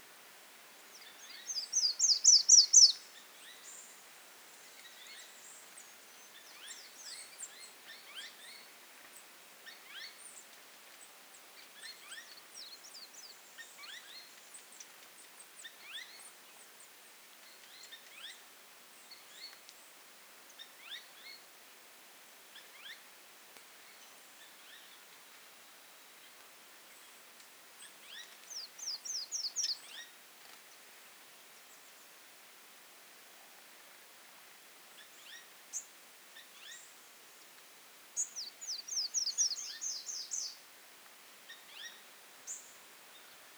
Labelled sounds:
Slate-throated Whitestart (Myioborus miniatus)
- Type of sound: song
- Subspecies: ballux
- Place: Vereda San Antonio, Cesar, Colombia
- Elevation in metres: 2200
- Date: 2022-11-12 06:51